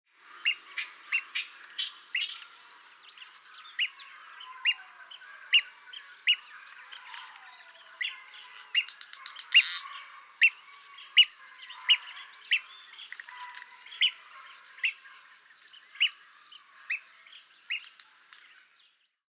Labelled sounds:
Many-colored Rush Tyrant (Tachuris rubrigastra)
- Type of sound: Call
- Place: Laguna de Santa Elena, Quillón, Chile
- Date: 2018-12-06 09:30